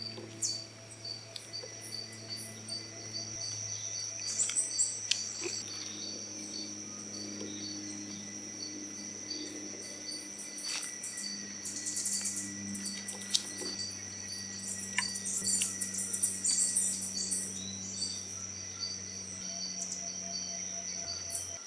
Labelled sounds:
Spotted Tanager (Ixothraupis punctata)
- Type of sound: flight call, song
- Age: adult
- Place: Sinop, Mato Grosso, Estrada Clotilde, Brazil
- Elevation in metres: 380
- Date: 2022-09-20 18:16
- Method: in the hand